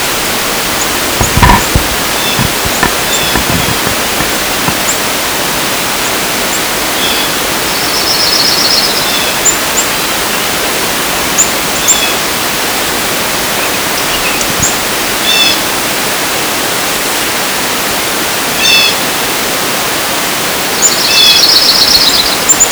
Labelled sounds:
Myrtle Warbler (Setophaga coronata)